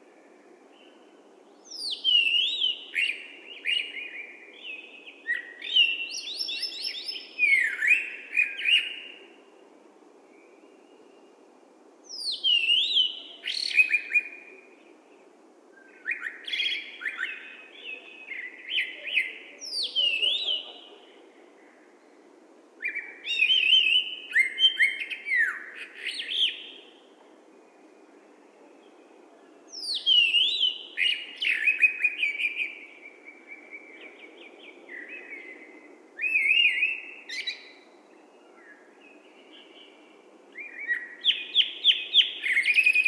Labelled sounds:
Chinese Blackbird (Turdus mandarinus)
- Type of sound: dawn song